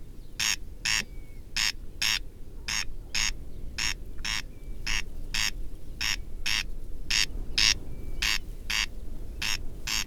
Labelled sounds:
Corn Crake (Crex crex)
- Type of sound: song